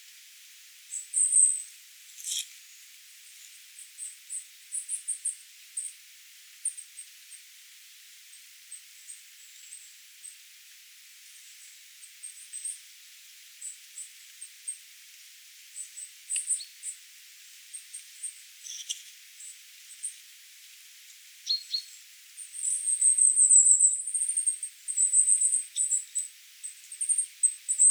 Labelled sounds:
Goldcrest (Regulus regulus)
- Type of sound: call